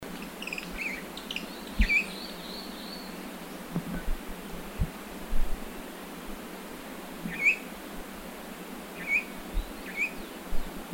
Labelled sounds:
Blue-bellied Parrot (Triclaria malachitacea)
- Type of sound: call
- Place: APA Capivari Monos, São Paulo, SP, Brazil
- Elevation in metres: 700
- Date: 2010-09-20 08:30